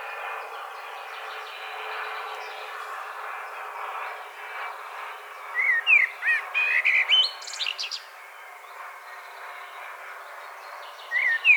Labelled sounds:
Common Blackbird (Turdus merula)
- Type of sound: song